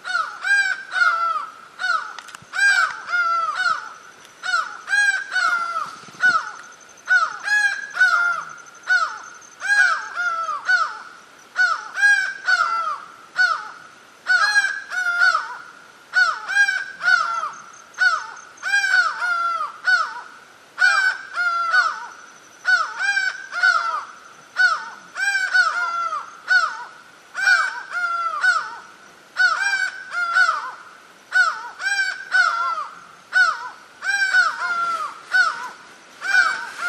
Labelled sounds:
Laughing Falcon (Herpetotheres cachinnans)